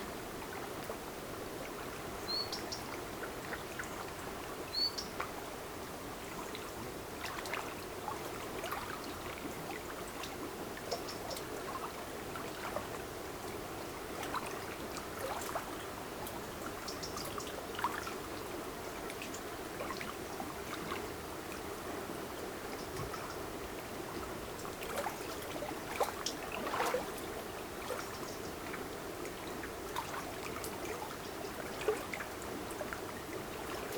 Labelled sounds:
Common Redstart (Phoenicurus phoenicurus)
- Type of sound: call